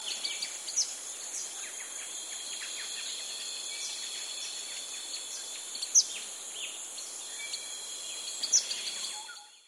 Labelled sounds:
Chestnut-capped Flycatcher (Erythrocercus mccallii)
- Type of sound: call
- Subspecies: mccallii
- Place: Mikongo, Lope, Ogooué-Ivindo, Gabon
- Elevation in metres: 420
- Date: 2024-02-12 10:00